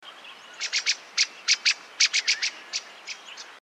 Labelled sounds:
White-collared Blackbird (Turdus albocinctus)
- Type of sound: alarm call
- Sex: female
- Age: adult
- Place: Start of trail to Tiger's Nest, Bhutan
- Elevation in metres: 2600
- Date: 2023-05-05 16:00
- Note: Some cleanup in Spectral Layers